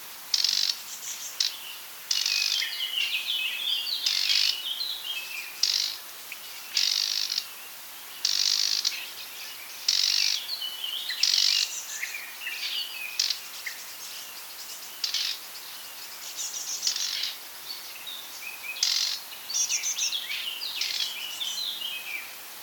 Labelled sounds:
Marsh Warbler (Acrocephalus palustris)
- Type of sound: call